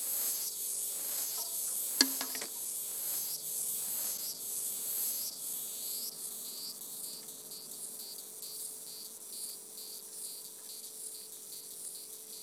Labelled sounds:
Stripe-winged Grasshopper (Stenobothrus lineatus)
- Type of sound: courtship song